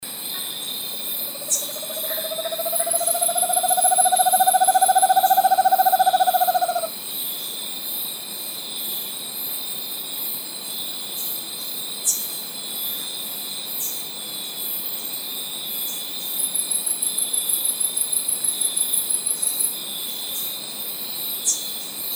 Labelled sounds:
Foothill Screech Owl (Megascops roraimae)
- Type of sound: song
- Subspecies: napensis
- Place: Ecuador Pacto Sumaco road, Napo, Ecuador
- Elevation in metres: 1350
- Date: 2012-06-11 20:46